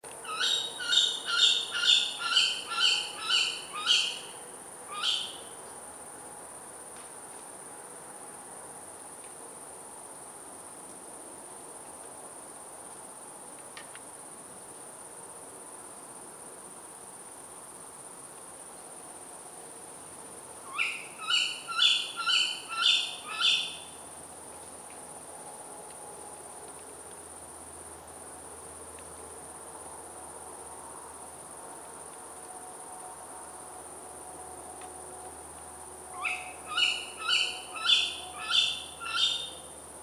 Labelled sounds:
Tawny Owl (Strix aluco)
- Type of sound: call
- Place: D, NW, LEV, Opladen. Imbacher Weg, Garten und Gartenbrachen, Germany
- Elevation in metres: 80
- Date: 2019-07-25 00:07